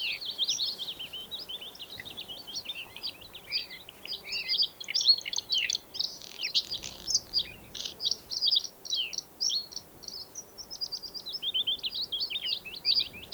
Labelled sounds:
Common Reed Bunting (Emberiza schoeniclus)
- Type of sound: song